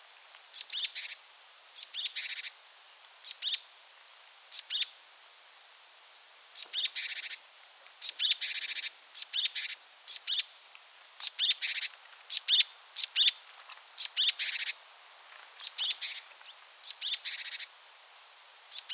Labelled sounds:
Japanese Tit (Parus minor)
- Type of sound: alarm call, call
- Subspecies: minor
- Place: 大宁水库及其东部永定河废弃河道, Beijing, China
- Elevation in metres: 60
- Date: 2023-02-19 12:10
- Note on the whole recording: a very alarmed bird calling while hopping between branches as I approached